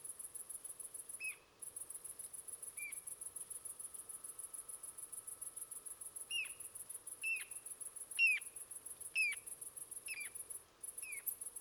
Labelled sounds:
Ruddy Turnstone (Arenaria interpres)
- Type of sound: nocturnal flight call
- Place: Helgoland, Germany
- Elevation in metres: 10
- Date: 2021-09-02 02:00